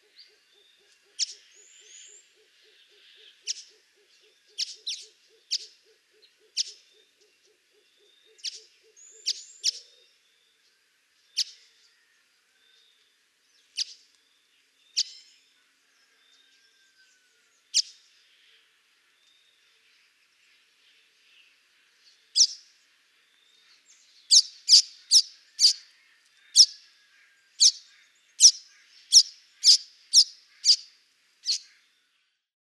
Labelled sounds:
Rüppell's Weaver (Ploceus galbula)
- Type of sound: call